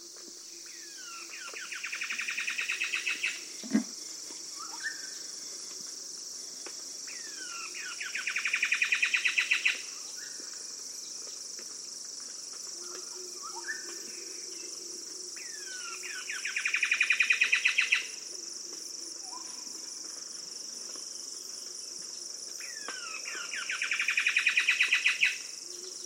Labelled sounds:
Common Paradise Kingfisher (Tanysiptera galatea)
- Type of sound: song
- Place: Foli, Halmahera, Indonesia
- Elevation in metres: 120
- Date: 2017-07-08 06:30